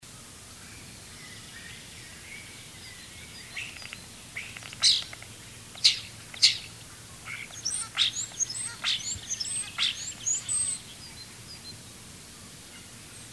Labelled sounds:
Common Starling (Sturnus vulgaris)
- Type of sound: song
- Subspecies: vulgaris
- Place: Hallands Väderö, Sweden
- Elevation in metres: 0
- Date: 2017-05-02 18:21
- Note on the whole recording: 9 m up in tall beech forest, half-spreading and shaking wings with each crescendo